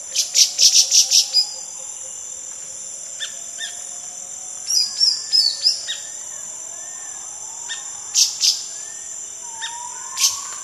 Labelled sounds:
Streaked Bulbul (Ixos malaccensis)
- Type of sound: song